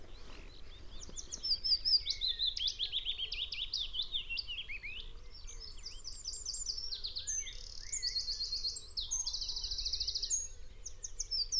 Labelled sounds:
Willow Warbler (Phylloscopus trochilus)
- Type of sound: song
- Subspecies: trochilus
- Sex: male
- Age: adult
- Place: Ryedale District (near Helperthorpe), North Yorkshire, England, United Kingdom
- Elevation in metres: 80
- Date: 2020-04-25 06:20